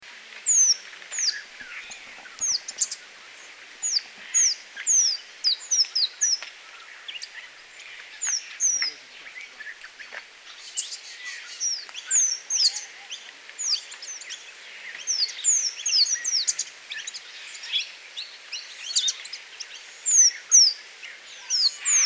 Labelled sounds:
Chestnut-rumped Thornbill (Acanthiza uropygialis)
- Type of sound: song
- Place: Victoria; Hatta-Kulkyne National Park, N, Australia
- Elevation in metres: 50
- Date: 2015-10-20 12:09